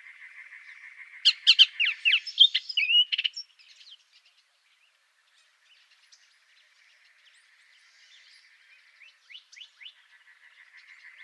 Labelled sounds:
Bullock's Oriole (Icterus bullockii)